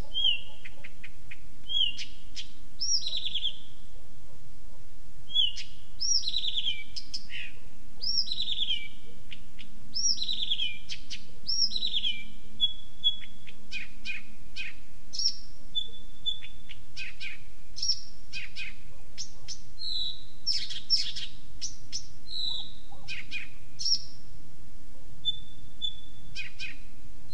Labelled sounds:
Blyth's Reed Warbler (Acrocephalus dumetorum)
- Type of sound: song